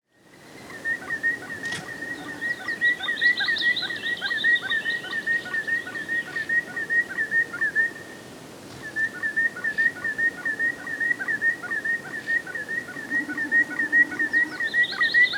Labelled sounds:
Common Greenshank (Tringa nebularia)
- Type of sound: song
- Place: Älvdalen Municipality, Dalarna County, Sweden
- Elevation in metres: 700
- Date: 2022-05-29 07:30